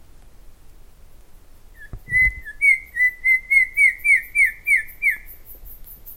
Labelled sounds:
White-browed Antpitta (Hylopezus ochroleucus)
- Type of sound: song
- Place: Poções, Bahia, Brazil
- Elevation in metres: 1000
- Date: 2018-09-15 10:30